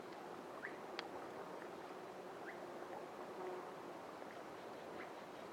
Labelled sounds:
Swainson's Thrush (Catharus ustulatus)
- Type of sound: call
- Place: Hunter Canyon, Cochise County, Arizona, United States
- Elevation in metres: 1900
- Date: 2015-09-05 18:20